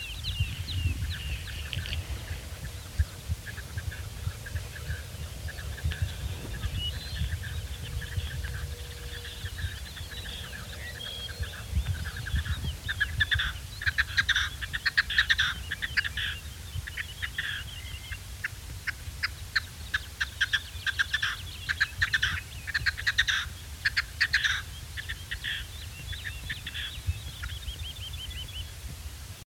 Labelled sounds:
Red-legged Partridge (Alectoris rufa)
- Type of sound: song